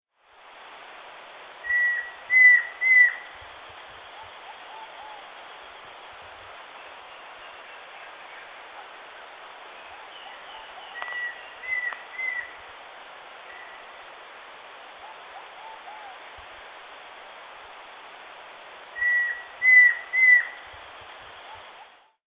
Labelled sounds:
White-bellied Antpitta (Grallaria hypoleuca)
- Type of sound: song
- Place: RNA Reinita Cielo Azul, San Vicente de Chucurí, Santander, Colombia, 1900m, N
- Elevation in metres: 1900
- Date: 2011-01-31 09:30